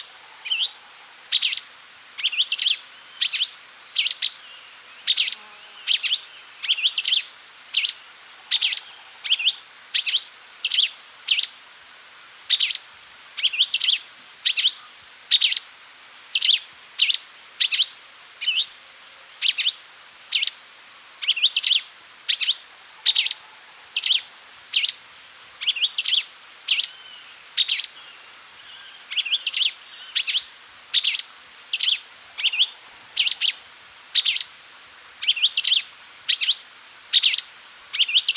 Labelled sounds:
Silver-beaked Tanager (Ramphocelus carbo)
- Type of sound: song